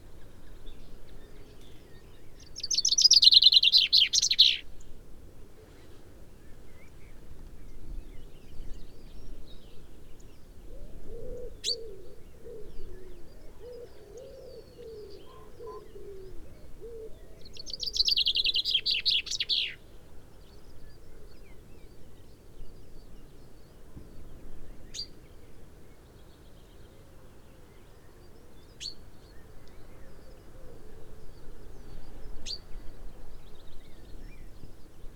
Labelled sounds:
Common Chaffinch (Fringilla coelebs)
- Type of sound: song
- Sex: male
- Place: Ryedale District (near Helperthorpe), North Yorkshire, England, United Kingdom
- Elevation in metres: 80
- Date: 2014-03-23 06:13
- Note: Chaffinch song and call... not filtered ... parabolic